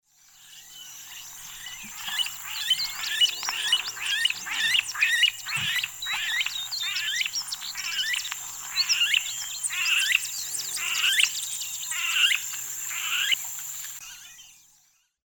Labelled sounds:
Smooth-billed Ani (Crotophaga ani)
- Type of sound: flight call
- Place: Manabí: La Segua marsh (Chone lakes), Ecuador
- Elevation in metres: 20